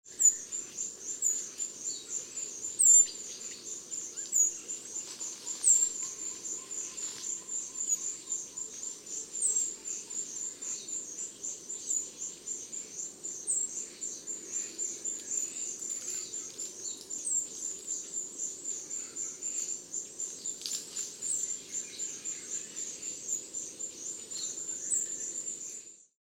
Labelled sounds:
Western Bluebill (Spermophaga haematina)
- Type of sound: call
- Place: Abuko Nature Reserve, Gambia
- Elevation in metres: 10
- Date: 2018-06-19 08:00